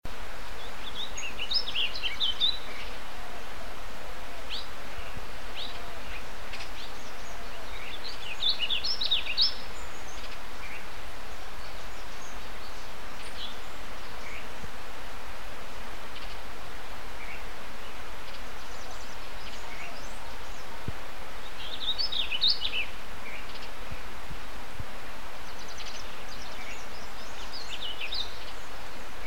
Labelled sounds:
Warbling Vireo (Vireo gilvus)
- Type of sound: song
- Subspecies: victoriae
- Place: Rio El Aguajo, near San Antonio de la Sierra, Baja Sur, Mexico
- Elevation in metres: 700
- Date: 2007-03-19 08:00
- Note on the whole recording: GPS 23° 39.032’ 109° 55.405’; loud stream